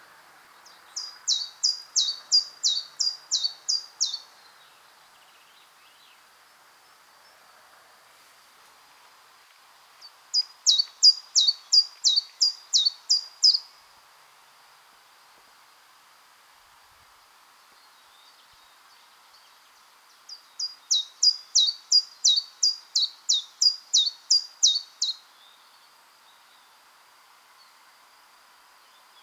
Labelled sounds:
Common Chiffchaff (Phylloscopus collybita)
- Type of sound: song
- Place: Innsbruck, Tyrol, Austria
- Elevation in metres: 700
- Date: 2013-05-05 10:30